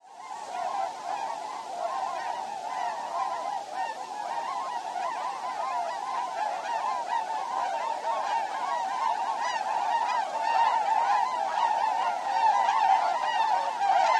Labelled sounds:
Tundra Swan (Cygnus columbianus)
- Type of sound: flight call
- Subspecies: bewickii
- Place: zhangguanying, Zhangjiakou, Hebei, China
- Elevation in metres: 500
- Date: 2023-03-18 17:39
- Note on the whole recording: the whole flock of 400 taking off from the distance and flying over my head